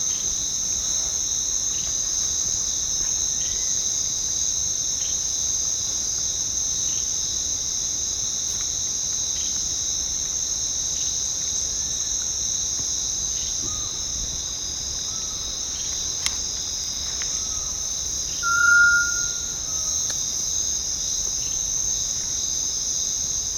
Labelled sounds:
Thicket Tinamou (Crypturellus cinnamomeus)
- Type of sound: song